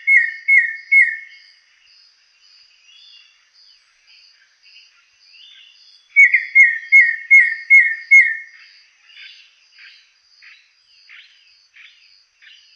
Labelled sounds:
Goeldi's Antbird (Percnostola goeldii)
- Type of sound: song